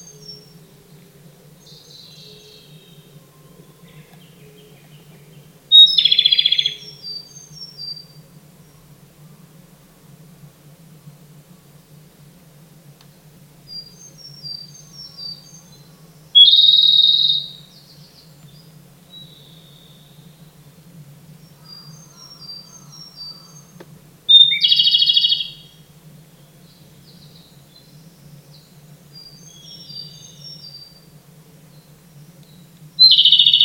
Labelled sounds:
Japanese Robin (Larvivora akahige)
- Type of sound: song